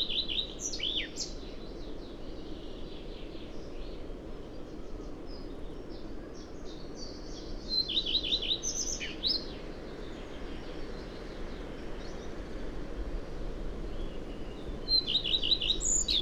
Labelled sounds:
Common Redstart (Phoenicurus phoenicurus)
- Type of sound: song